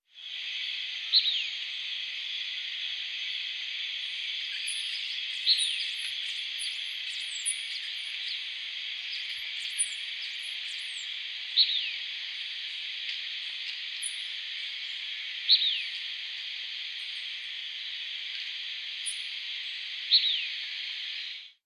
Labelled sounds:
Blackish Pewee (Contopus nigrescens)
- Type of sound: song
- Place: Tarapoto tunnel road, San Martín, Peru
- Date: 2008-01-03 08:20
- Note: ID certainty 100%. (Archiv. tape 525 side A track 117 seq. A)